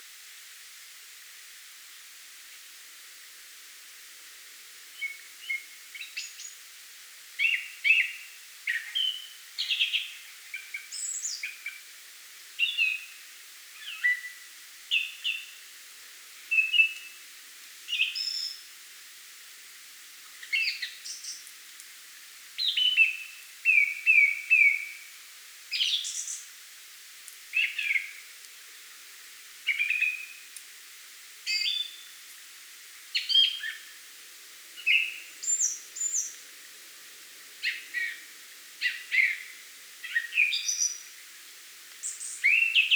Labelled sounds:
Song Thrush (Turdus philomelos)
- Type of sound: song
- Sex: male
- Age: adult
- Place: Lauksletta, Mjelde, Tromsø, Troms, Norway
- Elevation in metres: 20
- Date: 2023-04-30 05:00
- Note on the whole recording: Overnight recording